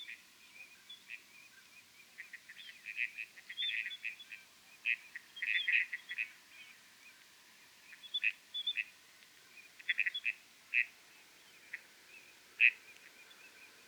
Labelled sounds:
Gadwall (Mareca strepera)